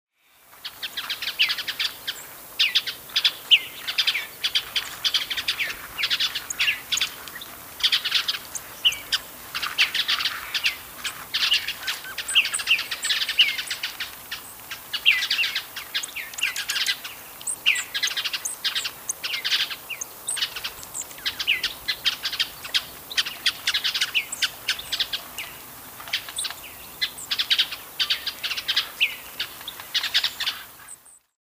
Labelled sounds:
Western Bluebird (Sialia mexicana)
- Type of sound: call
- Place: Big Laguna Lake, Cleveland National Forest (near Mount Laguna), San Diego County, California, United States
- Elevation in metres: 1600
- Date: 2018-10-26 08:29